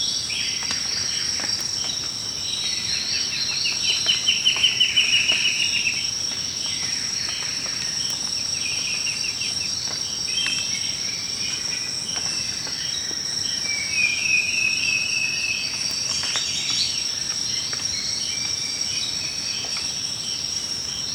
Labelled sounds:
Moustached Antwren (Myrmotherula ignota)
- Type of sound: song